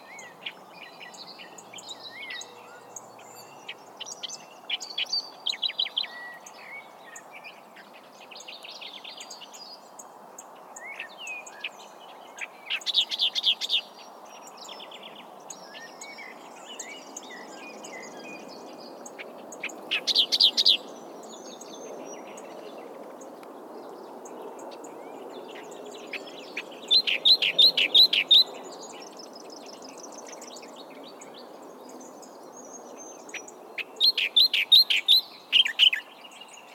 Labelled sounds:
Australian Reed Warbler (Acrocephalus australis)